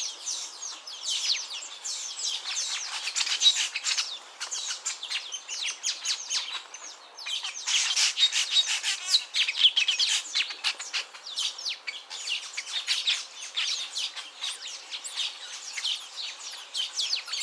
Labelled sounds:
Cape Weaver (Ploceus capensis)